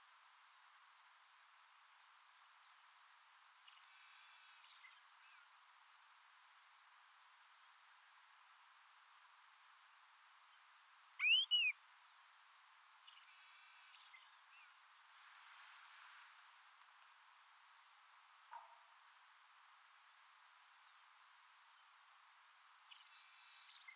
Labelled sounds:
Black-billed Shrike-Tyrant (Agriornis montanus)
- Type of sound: song